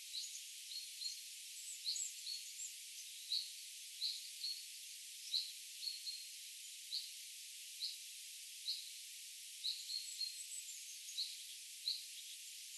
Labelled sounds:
Common Chaffinch (Fringilla coelebs)